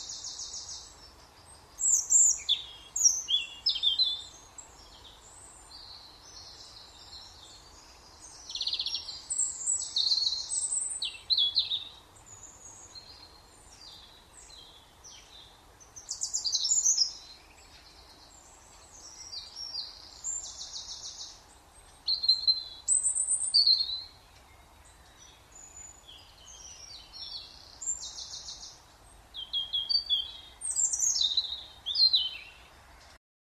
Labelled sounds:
European Robin (Erithacus rubecula)
- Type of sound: song